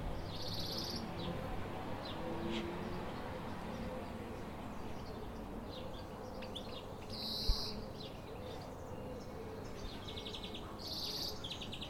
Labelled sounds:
European Greenfinch (Chloris chloris)
- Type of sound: song